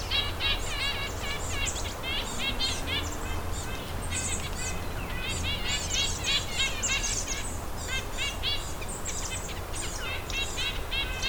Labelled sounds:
Red-breasted Nuthatch (Sitta canadensis)
- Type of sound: call